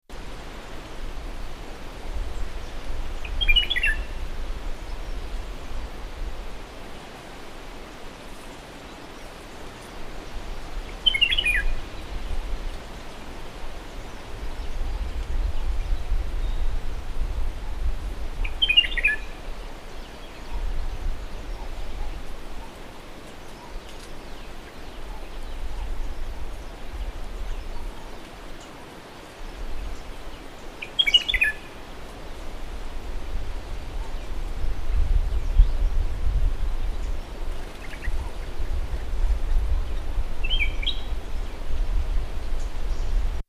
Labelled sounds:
Red-whiskered Bulbul (Pycnonotus jocosus)
- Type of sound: Song
- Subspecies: fuscicaudatus
- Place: Pothumedu, Munnar, Kerala, India
- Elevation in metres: 1600
- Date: 2006-02-12